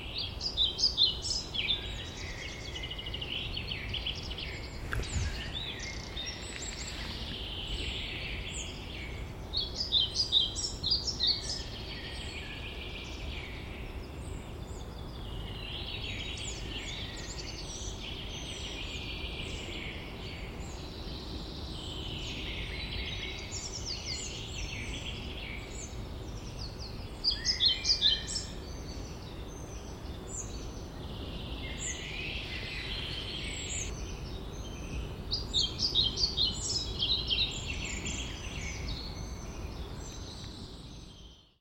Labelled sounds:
European Pied Flycatcher (Ficedula hypoleuca)
- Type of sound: song